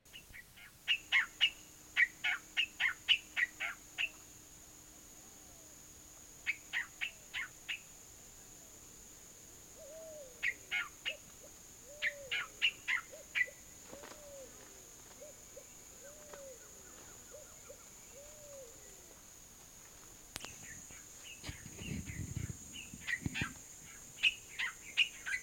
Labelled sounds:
Yellow-tailed Oriole (Icterus mesomelas)
- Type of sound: song
- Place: Huila, San Agustin, Colombia
- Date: 1990-12-19